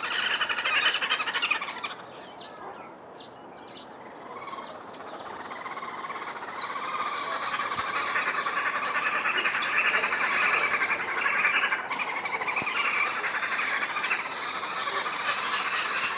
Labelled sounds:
Green Wood Hoopoe (Phoeniculus purpureus)
- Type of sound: song